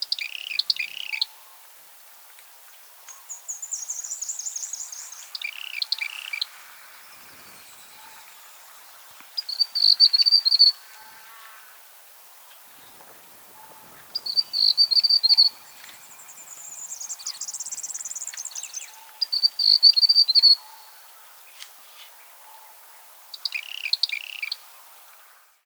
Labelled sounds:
Red-capped Robin (Petroica goodenovii)
- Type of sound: song